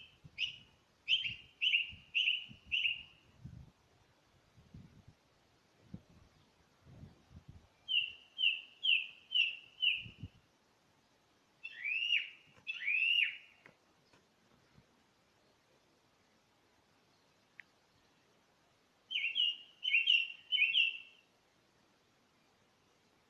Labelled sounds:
Song Thrush (Turdus philomelos)
- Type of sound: Song